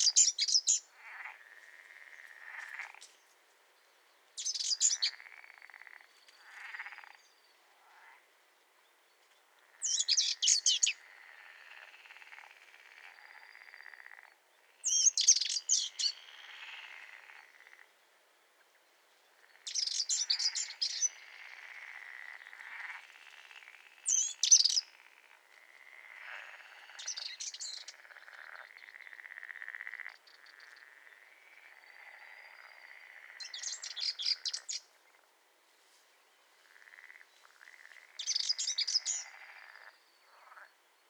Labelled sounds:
Moltoni's Warbler (Curruca subalpina)
- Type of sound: song